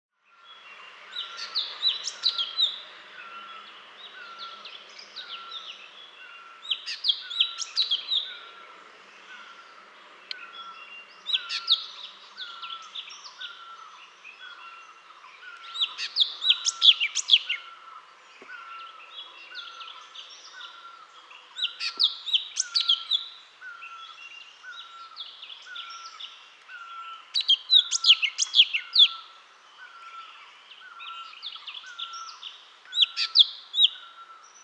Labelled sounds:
Golden-fronted Leafbird (Chloropsis aurifrons)
- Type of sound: song
- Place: Mohan area, Corbett NP buffer zone, Uttarakhand, India
- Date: 2019-04-09 10:00